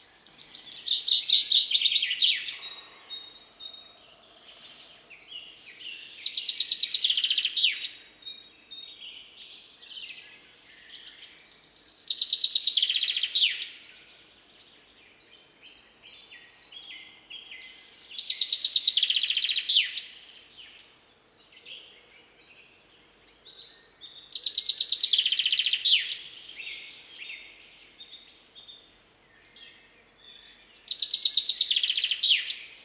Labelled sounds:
Common Chaffinch (Fringilla coelebs)
- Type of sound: song